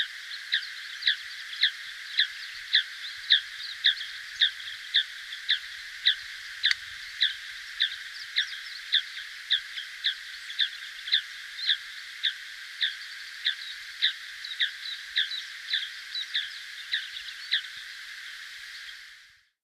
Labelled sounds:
Neblina Tapaculo (Scytalopus altirostris)
- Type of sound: song